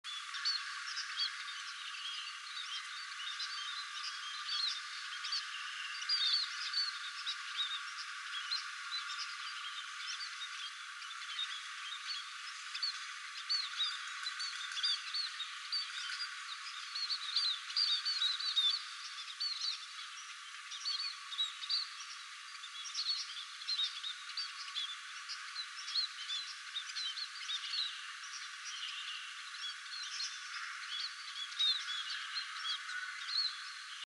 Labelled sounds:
Scaly-breasted Munia (Lonchura punctulata)
- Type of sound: call
- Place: Bulusan, Tembalang, Kota Semarang, Jawa Tengah, Indonesia
- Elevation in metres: 190
- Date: 2007-06-06 10:00